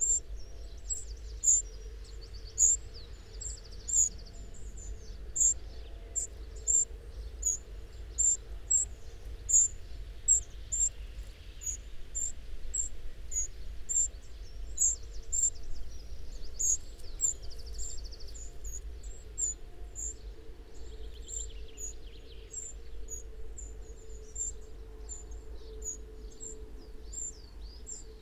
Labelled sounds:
Eurasian Wren (Troglodytes troglodytes)
- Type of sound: call